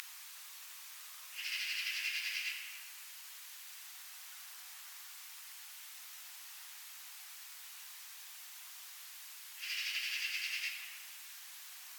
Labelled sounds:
Eurasian Magpie (Pica pica)
- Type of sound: nocturnal flight call
- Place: Bremerhaven, Bremen, Germany
- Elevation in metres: 10
- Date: 2020-04-19 00:15